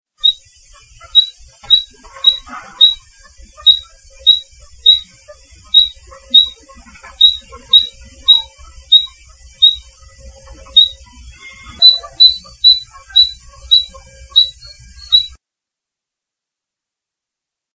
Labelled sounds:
Dwarf Tinamou (Taoniscus nanus)
- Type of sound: call
- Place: Águas Lindas, GO, Brazil
- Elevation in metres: 860
- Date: 1994-08-20 6:30
- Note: Near Highway that crossing Aguas Lindas, GO